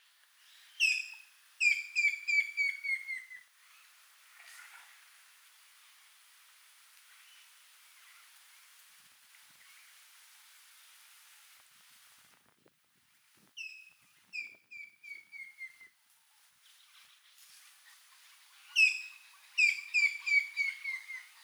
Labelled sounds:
Blue-breasted Kingfisher (Halcyon malimbica)
- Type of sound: song
- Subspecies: torquata
- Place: Le Firdou, Kolda, Casamance, Senegal
- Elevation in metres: 10
- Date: 2017-05-17 07:45